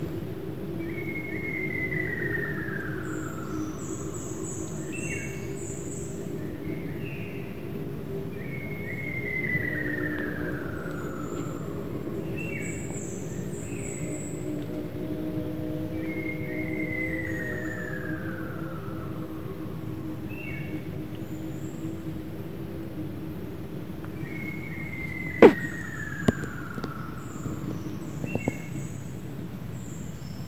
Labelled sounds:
White-browed Shama (Copsychus luzoniensis)
- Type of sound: song
- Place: Mount Makiling, Luzon, Philippines
- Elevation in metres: 1000
- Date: 2016-02-19 05:00